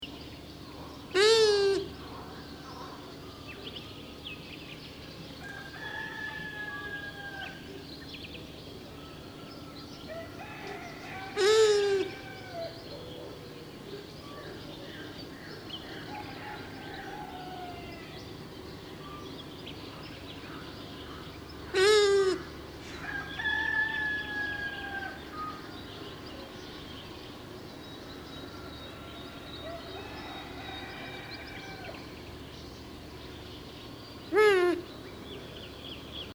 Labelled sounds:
Long-eared Owl (Asio otus)
- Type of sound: song
- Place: Lesbos Prefecture, North Aegean, Egeo, Greece
- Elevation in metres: 160
- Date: 2014-05-13 04:30